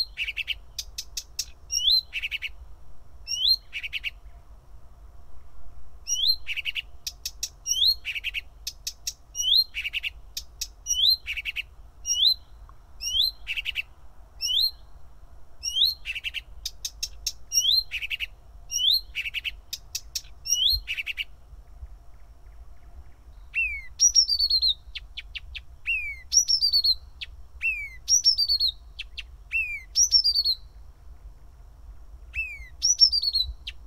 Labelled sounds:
Blyth's Reed Warbler (Acrocephalus dumetorum)